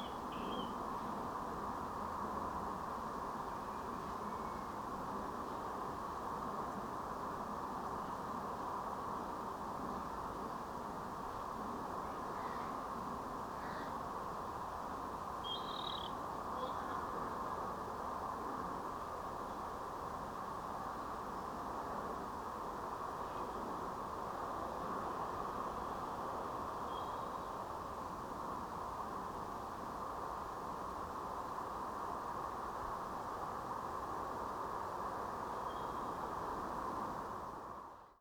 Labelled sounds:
Water Rail (Rallus aquaticus)
- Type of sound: nocturnal flight call